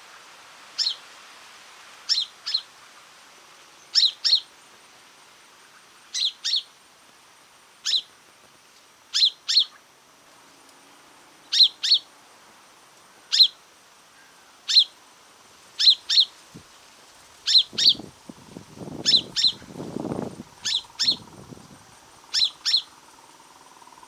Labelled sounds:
Brown-throated Sunbird (Anthreptes malacensis)
- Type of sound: song